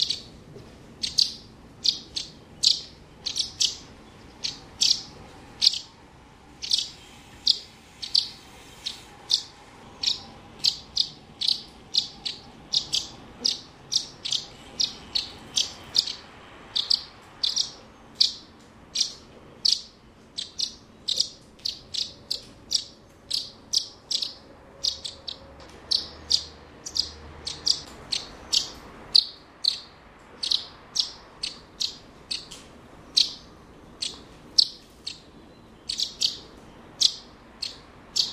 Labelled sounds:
Eurasian Crag Martin (Ptyonoprogne rupestris)
- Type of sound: begging call